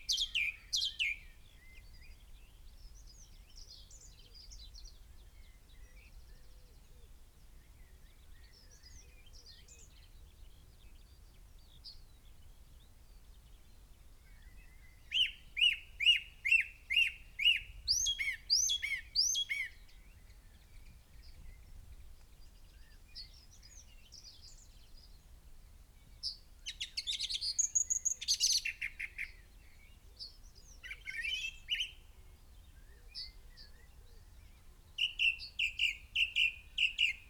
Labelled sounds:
Song Thrush (Turdus philomelos)
- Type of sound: song